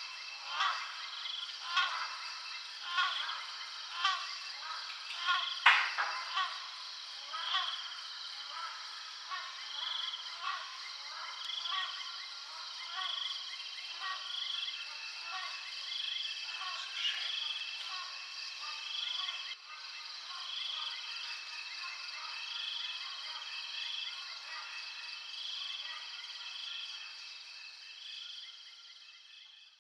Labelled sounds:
Rhinoceros Hornbill (Buceros rhinoceros)
- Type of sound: flight call